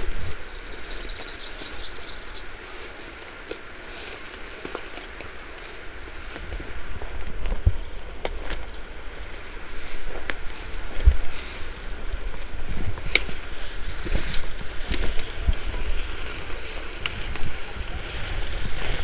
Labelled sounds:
Greater Yellow Finch (Sicalis auriventris)
- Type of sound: song